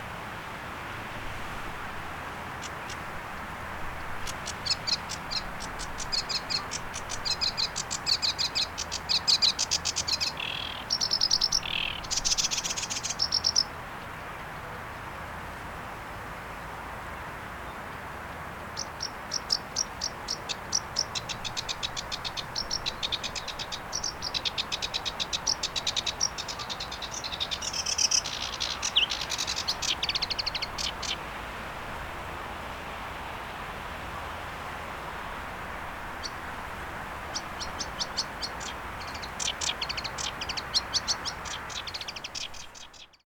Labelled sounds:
Sedge Warbler (Acrocephalus schoenobaenus)
- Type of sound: song